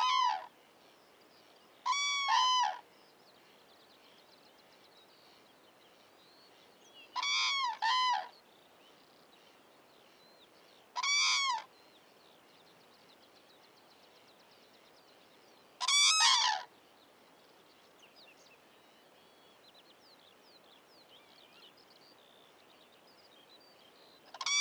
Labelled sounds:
Common Crane (Grus grus)
- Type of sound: call